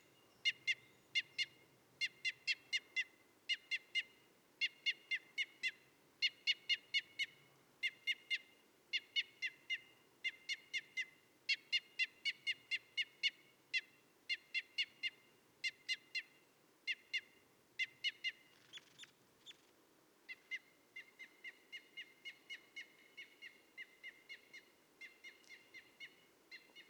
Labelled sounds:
Red Crossbill (Loxia curvirostra)